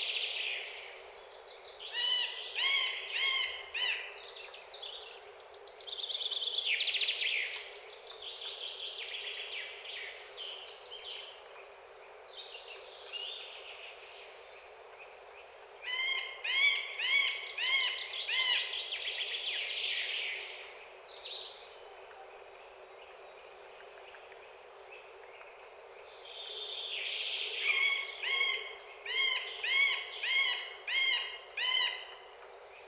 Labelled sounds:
Middle Spotted Woodpecker (Dendrocoptes medius)
- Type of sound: song